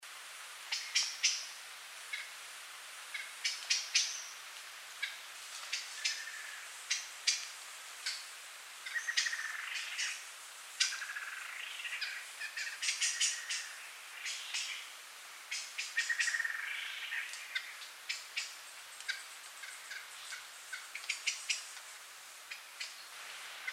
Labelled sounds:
Red-crowned Ant Tanager (Habia rubica)
- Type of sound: alarm call, call
- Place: Estação Ecológica de Murici, Murici, Alagoas, Brazil
- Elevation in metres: 550
- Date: 2019-02-24 13:40